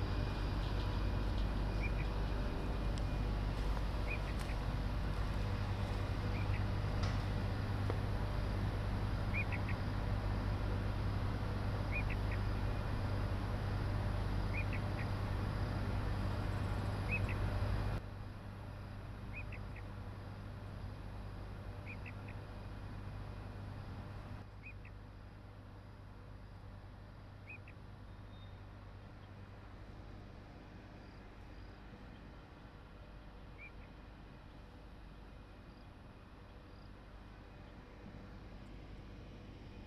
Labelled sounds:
Red-vented Bulbul (Pycnonotus cafer)
- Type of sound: call